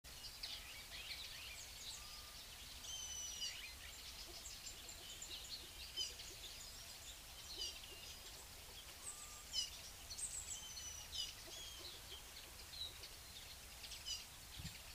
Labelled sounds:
Eurasian Blackcap (Sylvia atricapilla)
- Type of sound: call
- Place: arroyo algarbe, hinojos, huelva, andalucía, Spain
- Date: 2016-01-14